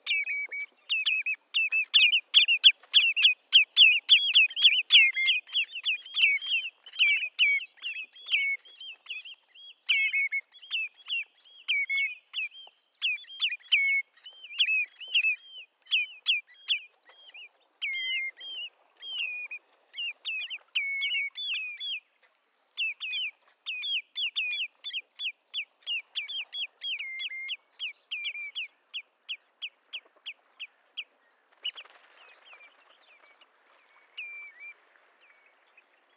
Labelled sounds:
Common Redshank (Tringa totanus)
- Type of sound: alarm call, call
- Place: Brusviken, Gotland, Sweden
- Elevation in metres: 0
- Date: 2015-05-26 05:58
- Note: Calls from a three birds flying around me at the seashore